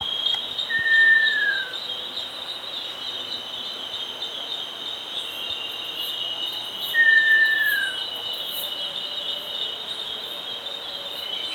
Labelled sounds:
Javan Frogmouth (Batrachostomus javensis)
- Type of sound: song
- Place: Gede Pangrango National Park, West Java Province, Java, Indonesia
- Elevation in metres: 1900
- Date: 2009-08-22
- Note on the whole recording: duet of both sexes audible